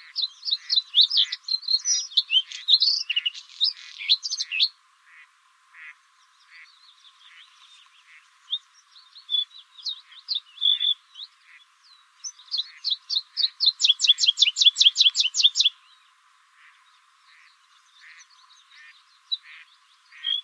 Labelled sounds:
Bluethroat (Luscinia svecica)
- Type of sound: song